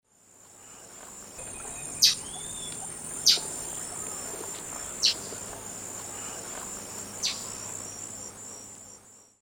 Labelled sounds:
Green Kingfisher (Chloroceryle americana)
- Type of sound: flight call
- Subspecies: cabanisii
- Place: Manabí: La Segua marsh (Chone lakes), Ecuador
- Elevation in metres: 20